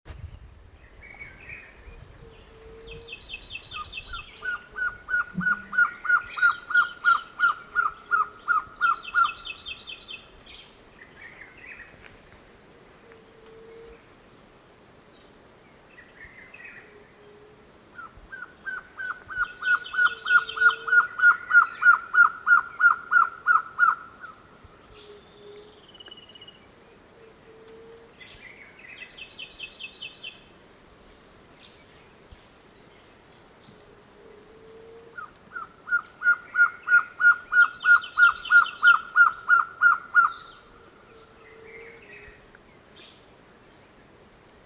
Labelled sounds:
Gartered Trogon (Trogon caligatus)
- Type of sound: song
- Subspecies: sallaei
- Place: Sendero Xocén-Kanxoc, Yucatán, Mexico
- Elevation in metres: 20
- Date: 2018-05-08 14:00